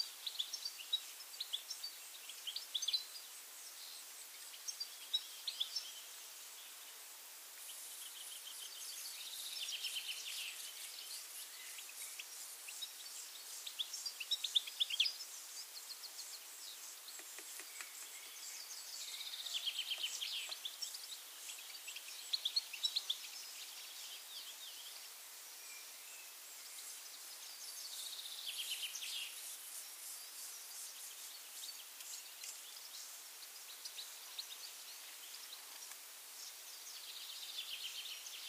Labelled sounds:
European Goldfinch (Carduelis carduelis)